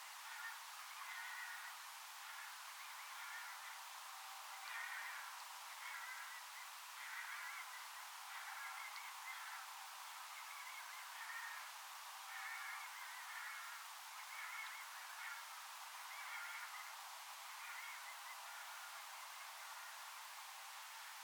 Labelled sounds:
Tundra Bean Goose (Anser serrirostris)
- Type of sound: nocturnal flight call
- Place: Tombeek Kerkstraat (near Overijse), Vlaams-Brabant, Vlaanderen, Belgium
- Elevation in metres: 50
- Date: 2021-03-31 03:00